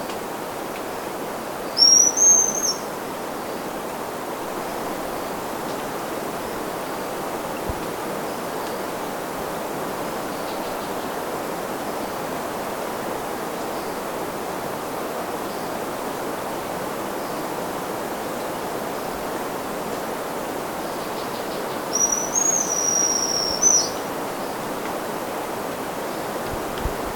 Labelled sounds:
Bronze-olive Pygmy Tyrant (Pseudotriccus pelzelni)
- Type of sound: song
- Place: El Incienso, Peru
- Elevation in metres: 2100
- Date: 2016-10-07 08:30